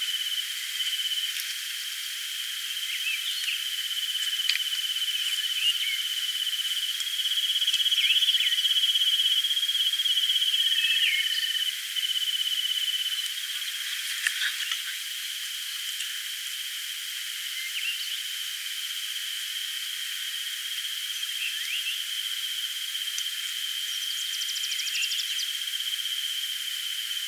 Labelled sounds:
Cape Robin-Chat (Cossypha caffra)
- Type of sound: song